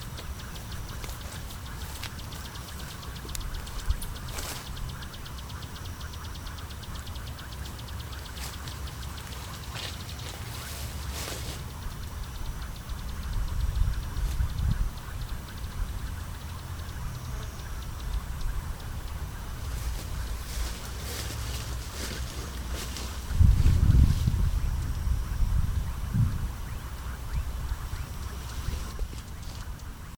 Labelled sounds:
Sapphire-throated Hummingbird (Chrysuronia coeruleogularis)
- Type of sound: song